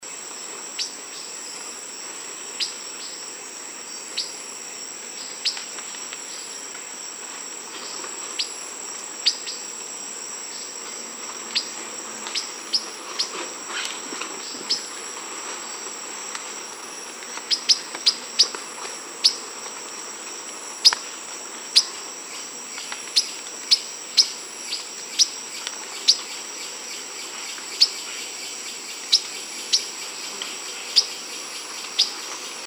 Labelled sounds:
Silver-beaked Tanager (Ramphocelus carbo)
- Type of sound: call
- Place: Reserva Extrativista Alto Juruá. Foz do Tejo, Brazil
- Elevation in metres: 220
- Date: 1999-09-27 09:06